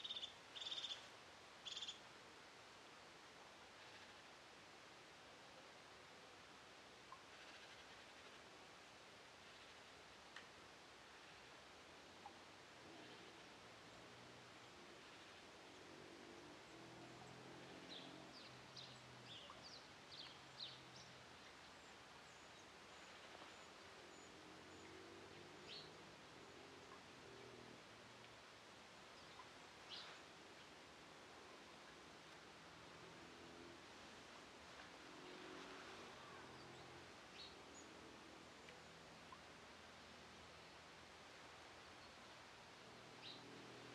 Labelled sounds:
European Crested Tit (Lophophanes cristatus)